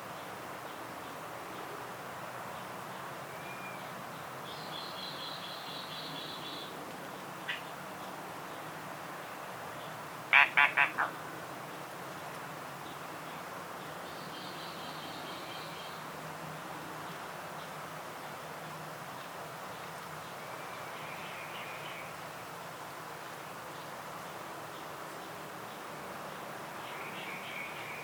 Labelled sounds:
Mangrove Cuckoo (Coccyzus minor)
- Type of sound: song